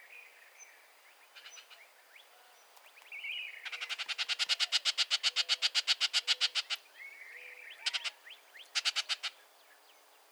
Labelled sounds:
Bullock's Oriole (Icterus bullockii)